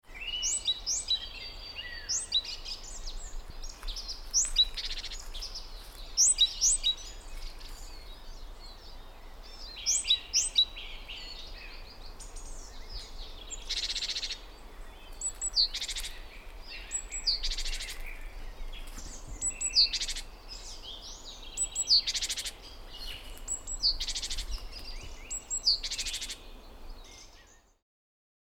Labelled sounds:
Great Tit (Parus major)
- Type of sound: call
- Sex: male
- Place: Gmina Lipowiec Kościelny, mławski, mazowieckie, Poland
- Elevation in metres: 160
- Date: 2017-03-23 08:00